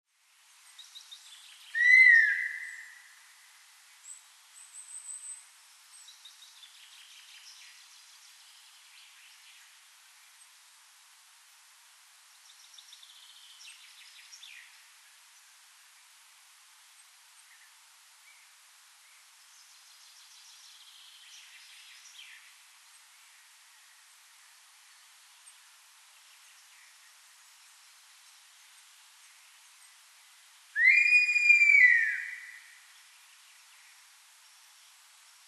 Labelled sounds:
Greater Spotted Eagle (Clanga clanga)
- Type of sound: alarm call
- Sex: female
- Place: Kose vald, Harjumaa, Estonia
- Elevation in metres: 80
- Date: 2018-04-30 12:26
- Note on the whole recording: Seldom heard wailing/piping calls. For explanation see XC393310, without it I probably would have regarded is as a display call. Calls must be made by female because male was on the nest. Four calls at Start, 0:30, 1:08 and, 1:41. Interval between first and second call shortened because it was almost 5 minutes. The others are original. First, slightly different, call almost certain while flying overhead. Slightly ampliefied. Recorded from webcam Greater spotted eagle (Konnakotkas), Kose vald, Harjumaa, Estonia